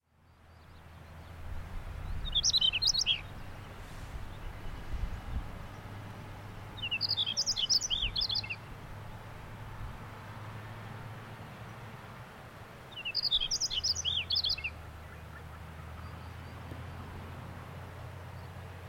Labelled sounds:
Chinese Rubythroat (Calliope tschebaiewi)
- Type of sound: song
- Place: NW of Balangshan Pass, Sichuan, China
- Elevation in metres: 4100
- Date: 2015-05-27 15:30
- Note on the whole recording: One of several strongly territorial males on hillside either side of road. I am not certain if this is the same individual as from XC285241; it was recorded just a few minutes after. However, a number of birds were in the area and they were moving round on the slope quite freely